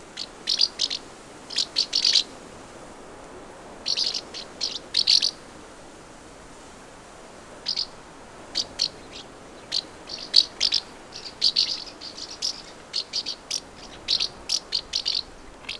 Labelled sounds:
Common House Martin (Delichon urbicum)